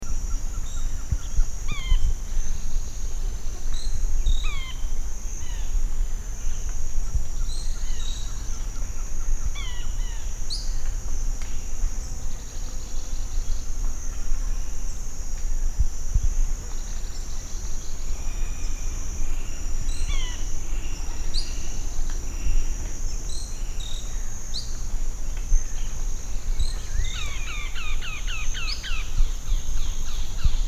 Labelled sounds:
Dusky-chested Flycatcher (Myiozetetes luteiventris)
- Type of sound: call, song
- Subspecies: luteiventris
- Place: Estrada para a Balsa, Juruena, Mato Grosso, Brazil
- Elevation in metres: 240
- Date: 2012-01-19 10:26